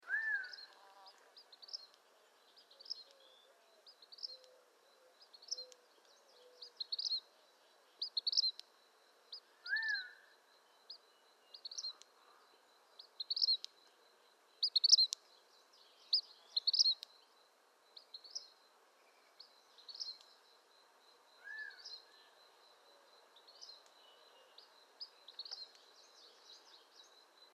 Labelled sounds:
Vermilion Flycatcher (Pyrocephalus obscurus)
- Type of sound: flight song
- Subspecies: flammeus
- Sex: male
- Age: adult, uncertain
- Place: Duncan Birding Trail, Greenlee County, Arizona, United States
- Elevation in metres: 1000
- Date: 2018-06-01 08:00
- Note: spiraling, climbing flight song, the bird lost behind a tall cottonwood eventually; most songs with bill snaps; early and late parts less audible